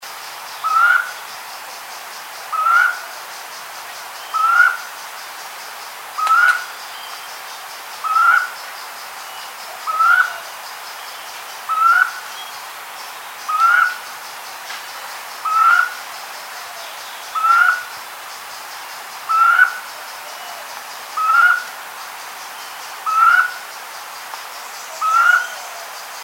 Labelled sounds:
White-faced Nunbird (Hapaloptila castanea)
- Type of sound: song
- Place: Tandayapa Bird Lodge, Tandayapa Valley, Pichincha, Ecuador
- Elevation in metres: 1800
- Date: 2005-12-10 08:30